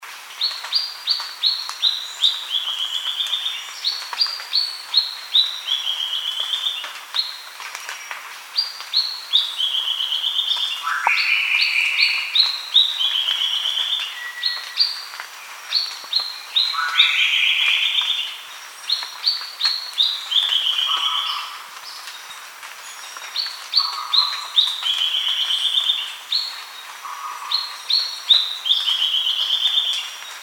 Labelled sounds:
Scaly-throated Leaftosser (Sclerurus guatemalensis)
- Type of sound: song
- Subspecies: salvini
- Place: Reserva Mangaloma, Pichincha, Ecuador
- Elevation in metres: 860
- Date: 2006-12-23 07:39